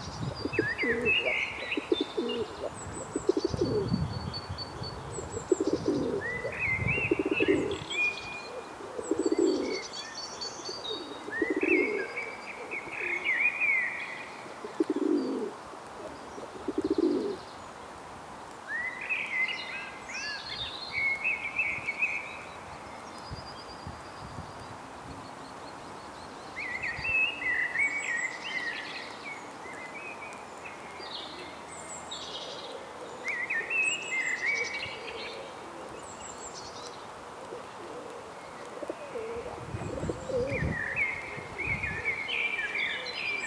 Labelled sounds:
Rock Dove (Columba livia)
- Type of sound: call